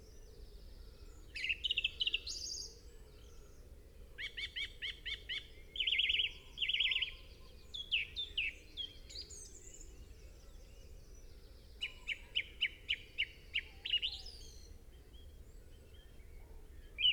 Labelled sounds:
Song Thrush (Turdus philomelos)
- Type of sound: song